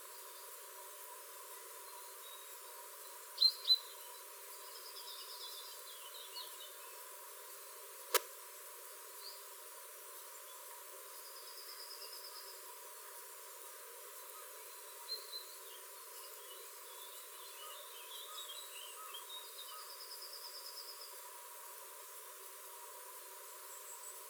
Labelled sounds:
Great Tit (Parus major)
- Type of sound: call